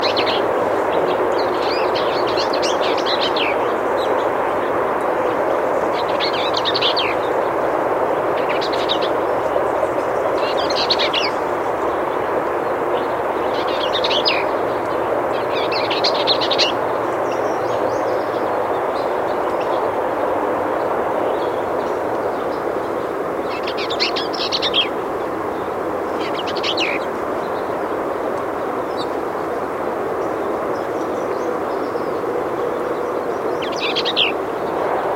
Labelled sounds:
Bell's Vireo (Vireo bellii)
- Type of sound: song
- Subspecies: pusillus
- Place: Hahamongna Park, Pasadena, Los Angeles County, California, United States
- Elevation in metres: 320
- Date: 2014-07-24 08:07
- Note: Natural vocalizations in an area with extensive mule fat, non-native eucalyptus, cottonwoods, and other thick and mostly low vegetation. Recorded less than 1 km from a major highway, which is audible in the background. Equipment: Olympus LS-10 with a Telinga 22 inch paraboloid and a Sennheiser ME62 microphone. Modifications to the file: None. Also photographed extensively with a 400 mm lens and a Canon 70D DSLR. Uploaded primarily to document an endangered species in a location where the habitat is threatened with destruction